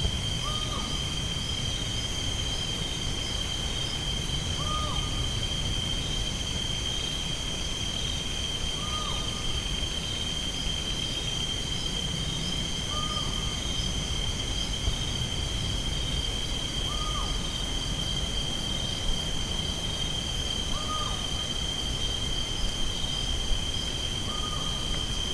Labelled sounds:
Collared Forest Falcon (Micrastur semitorquatus)
- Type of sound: call